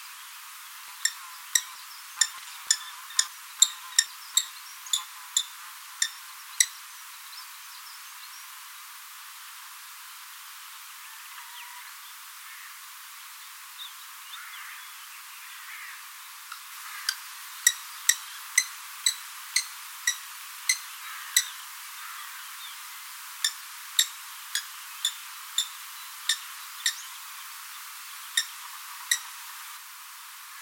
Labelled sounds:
Common Kestrel (Falco tinnunculus)
- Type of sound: call
- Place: Lonçon, Pyrénées-Atlantiques, Aquitaine Limousin Poitou-Charentes, France
- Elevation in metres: 170
- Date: 2016-03-30 11:30
- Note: Near the nest